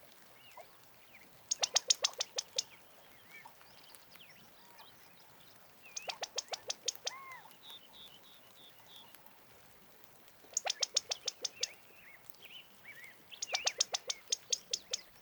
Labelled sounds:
California Quail (Callipepla californica)